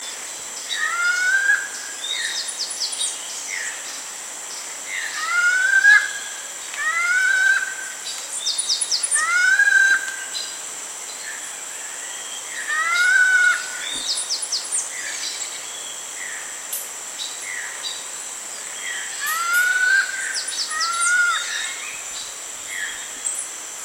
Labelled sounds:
Guianan Toucanet (Selenidera piperivora)
- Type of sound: song
- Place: Roura, Beauséjour, French Guiana
- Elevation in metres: 110
- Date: 2018-10-02 07:30